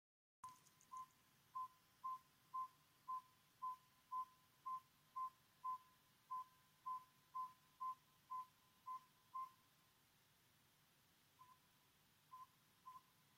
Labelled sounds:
Northern Saw-whet Owl (Aegolius acadicus)
- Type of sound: song
- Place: Puerto de Celaya, Morelia, Michoacán, Mexico
- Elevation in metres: 2500
- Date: 2020-10-02 04:09